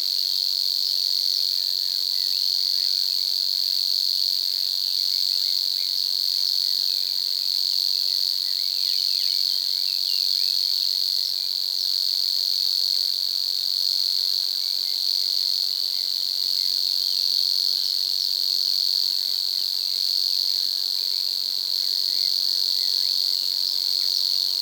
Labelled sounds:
Savi's Warbler (Locustella luscinioides)